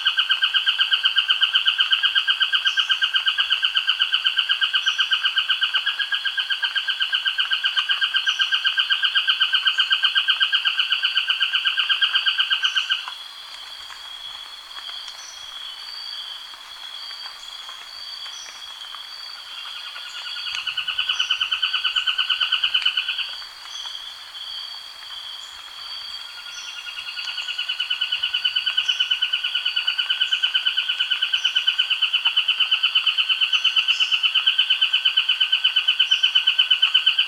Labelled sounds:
Narino Tapaculo (Scytalopus vicinior)
- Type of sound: song